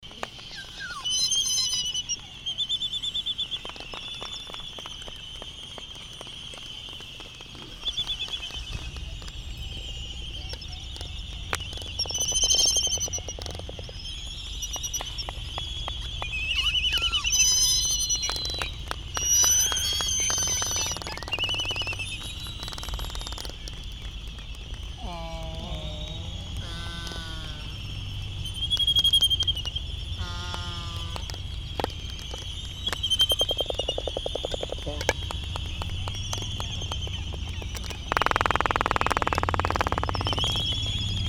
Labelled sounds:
Laysan Albatross (Phoebastria immutabilis)
- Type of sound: call, song
- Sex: female, male
- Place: Sand Island Midway Atoll, United States
- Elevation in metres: 10
- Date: 2012-03-14 06:00
- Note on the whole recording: Laysan albatross soundscape ... group dance ... open mics ... cart noises ... and a bit of the recordist